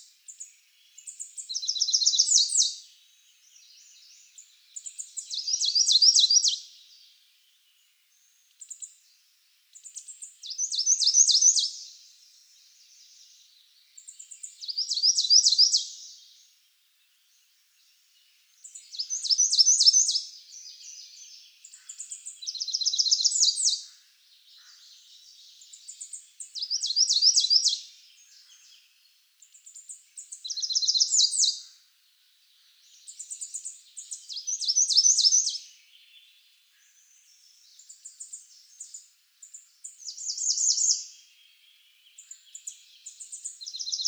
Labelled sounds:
American Redstart (Setophaga ruticilla)
- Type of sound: song